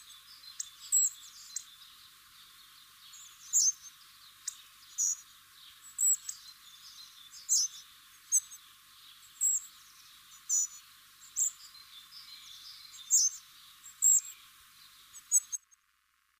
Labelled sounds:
Spotted Flycatcher (Muscicapa striata)
- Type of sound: Song